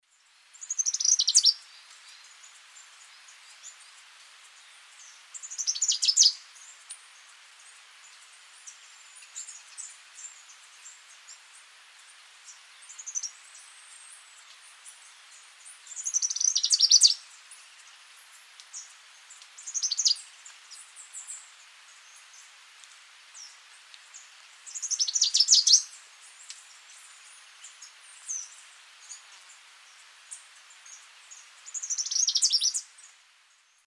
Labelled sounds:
Citrine Warbler (Myiothlypis luteoviridis)
- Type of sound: song
- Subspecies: luteoviridis
- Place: Napo: upper Cordillera de los Huacamayos, Ecuador
- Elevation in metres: 2200
- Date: 1995-03-31